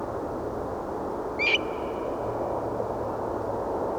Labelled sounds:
Eurasian Stone-curlew (Burhinus oedicnemus)
- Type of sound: nocturnal flight call
- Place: Forêt de Sénart (near Draveil), Essonne, Île-de-France, France
- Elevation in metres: 90
- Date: 2021-04-09 05:42
- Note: A short call